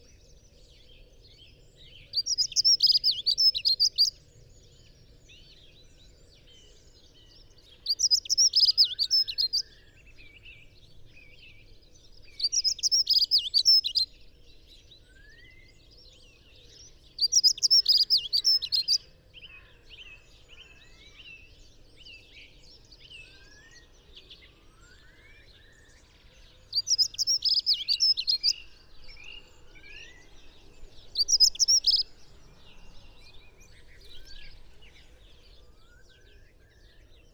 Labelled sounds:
Dunnock (Prunella modularis)
- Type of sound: song